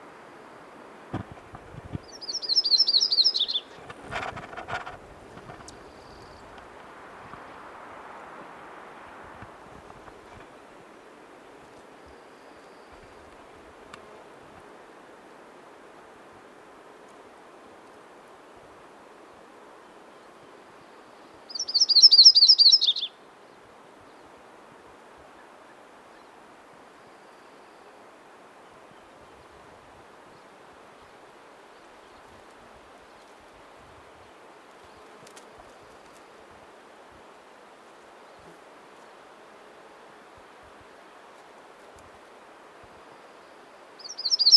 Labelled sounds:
Audubon's Warbler (Setophaga auduboni)
- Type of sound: song